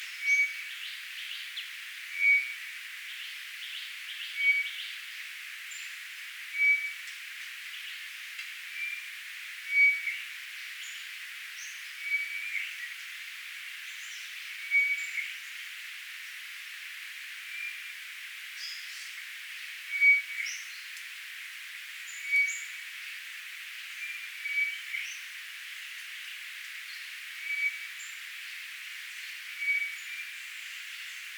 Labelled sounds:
Dark Batis (Batis crypta)
- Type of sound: call
- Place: Funo camp, Chita Forest, southern Udzungwa Scarp, Tanzania
- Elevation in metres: 896
- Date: 2019-07-06 08:36